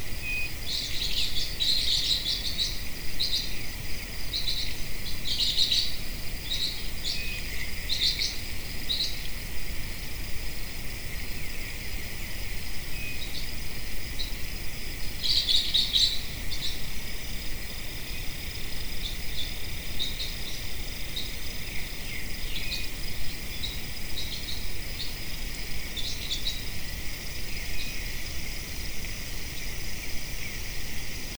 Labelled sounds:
Spectacled Parrotlet (Forpus conspicillatus)
- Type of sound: call